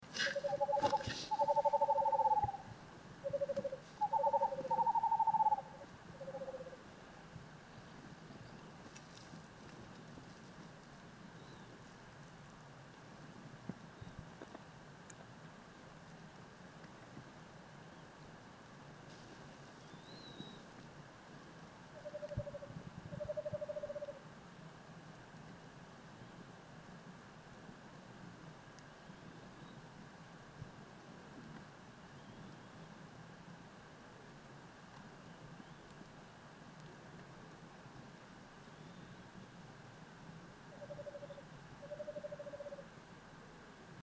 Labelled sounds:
Western Screech Owl (Megascops kennicottii)
- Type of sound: song
- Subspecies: bendirei
- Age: adult
- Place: Mike's Sky Rancho, Sierra San Pedro Martir, Baja California, Mexico
- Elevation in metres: 1200
- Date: 2021-05-18 02:26
- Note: messy recording as I woke up inside my tent; subspecies not simple, geographically/habitat fits with Grinnell's quercinus, now bendirei, noted by Grinnell as not typical in the Sierra San Pedro Martir; near ranges of yumanensis and cardonensis